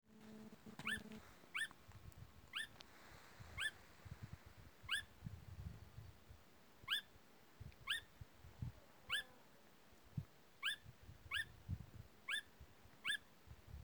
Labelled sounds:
Blackish Tapaculo (Scytalopus latrans)
- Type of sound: song
- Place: Yanacocha reserve, Pichincha, Ecuador
- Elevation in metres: 4200
- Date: 2019-06-12 09:58